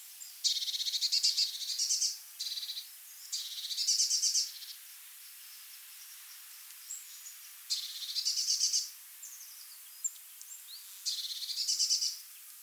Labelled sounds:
Eurasian Blue Tit (Cyanistes caeruleus)